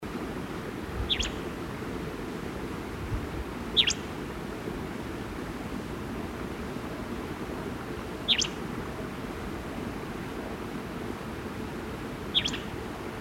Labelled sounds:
Papuan Grassbird (Cincloramphus macrurus)
- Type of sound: call
- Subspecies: macrurus
- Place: Tari Gap, between Tari and Mendi, Southern Highlands, Papua New Guinea
- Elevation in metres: 2760
- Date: 2006-12-26 16:45
- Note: Seen well. Ref.: A 178-180